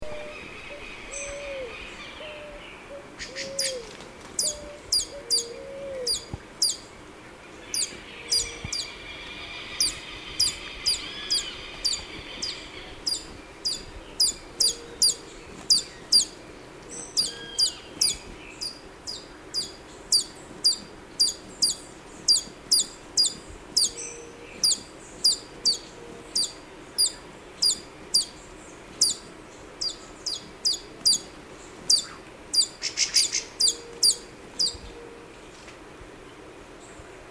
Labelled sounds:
Scale-throated Hermit (Phaethornis eurynome)
- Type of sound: call
- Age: adult
- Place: Foz do Iguaçu, Paraná, Brazil
- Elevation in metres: 220
- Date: 2020-05-24 08:27